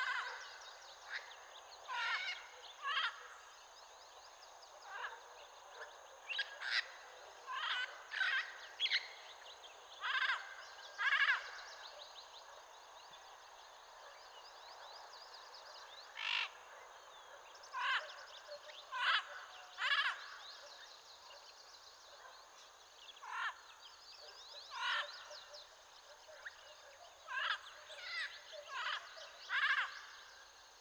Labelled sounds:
Yellow-headed Amazon (Amazona oratrix)